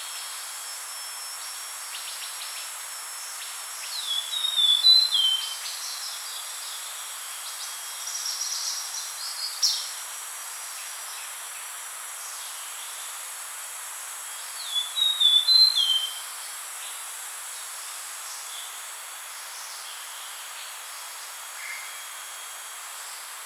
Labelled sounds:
Brown Fulvetta (Alcippe brunneicauda)
- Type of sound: song